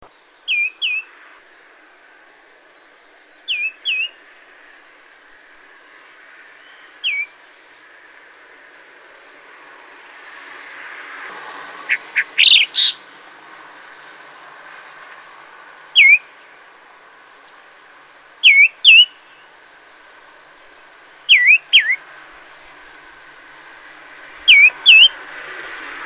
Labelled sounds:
Chalk-browed Mockingbird (Mimus saturninus)
- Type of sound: call, song
- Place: Porto Seguro, Bahia, Brazil
- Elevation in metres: 80
- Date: 2017-05-16 07:00